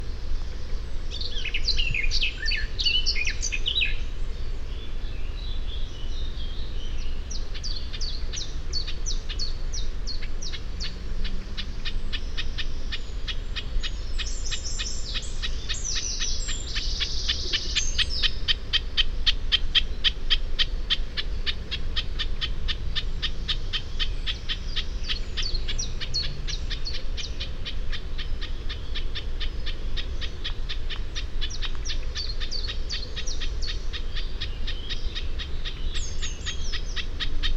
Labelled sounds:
Garden Warbler (Sylvia borin)
- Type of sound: alarm call
- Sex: male
- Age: adult
- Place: Wyre Forest, Worcestershire, England, United Kingdom
- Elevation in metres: 80
- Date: 2023-05-12 05:30
- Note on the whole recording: None modified. Two birds present. Tail flicking